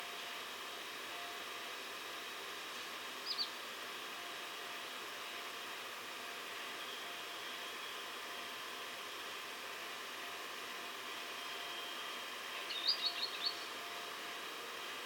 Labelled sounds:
Wood Sandpiper (Tringa glareola)
- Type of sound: nocturnal flight call
- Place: Plaça Vila VNG - Catalunya, Spain
- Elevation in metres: 20
- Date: 2021-04-14 02:15